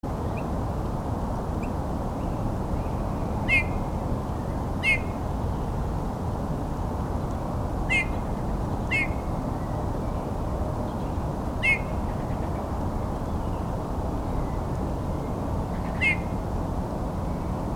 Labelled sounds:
Eurasian Bullfinch (Pyrrhula pyrrhula)
- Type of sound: call, song
- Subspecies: pyrrhula
- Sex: male
- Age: adult
- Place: Cheboksary, gorod Cheboksary, Республика Чувашская - Чувашия, Russian Federation
- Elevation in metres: 190
- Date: 2021-04-12 08:30